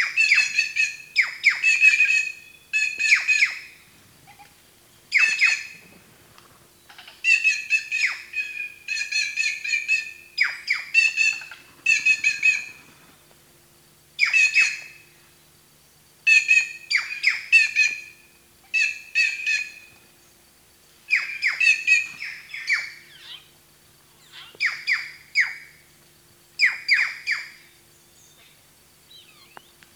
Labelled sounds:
Black-chested Jay (Cyanocorax affinis)
- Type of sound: call